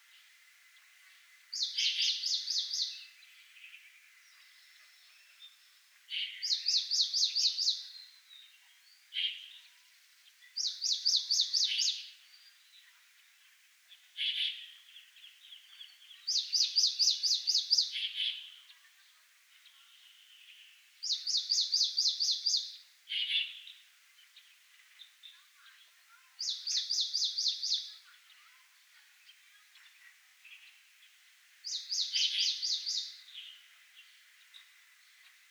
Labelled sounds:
Japanese Tit (Parus minor)
- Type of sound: song